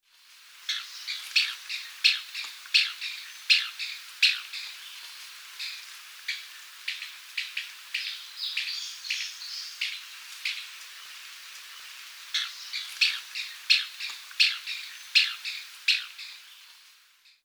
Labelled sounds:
Rufous-crowned Tody-Flycatcher (Poecilotriccus ruficeps)
- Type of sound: call, duet
- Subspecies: ruficeps
- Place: Napo: 'Cabañas San Isidro', 1-2 km SW Cosanga, Ecuador
- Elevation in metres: 2050